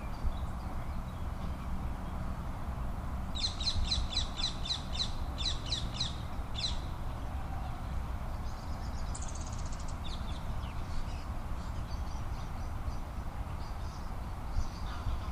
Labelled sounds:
Rose-ringed Parakeet (Psittacula krameri)
- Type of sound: call